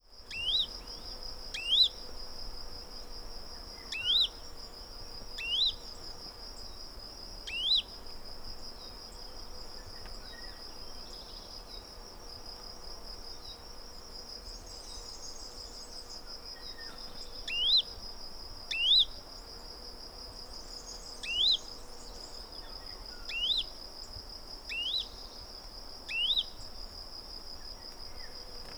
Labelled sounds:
Western Bonelli's Warbler (Phylloscopus bonelli)
- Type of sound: call
- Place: El Bierzo (near Páramo del Sil), León, Castile and León, Spain
- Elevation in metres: 900
- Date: 2023-05-07 13:30